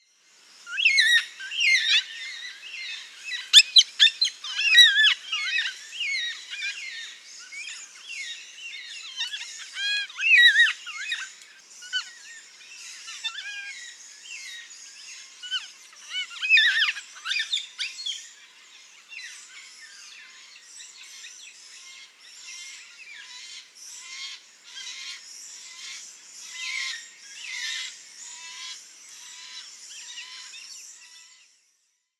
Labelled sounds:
Baudin's Black Cockatoo (Zanda baudinii)
- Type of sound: call
- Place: Stirling Range National Park, Western Australia, Australia
- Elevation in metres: 220
- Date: 2017-07-31 07:00
- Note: Calls from a group of birds, part of a loose flock of about 200